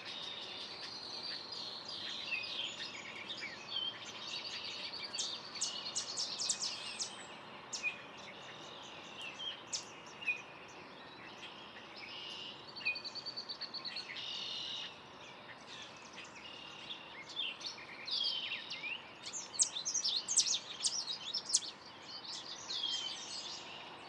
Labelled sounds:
Canada Warbler (Cardellina canadensis)
- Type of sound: song